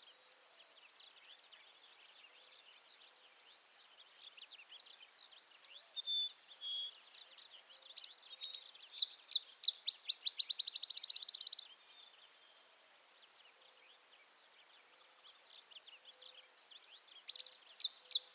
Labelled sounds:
Botteri's Sparrow (Peucaea botterii)
- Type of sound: song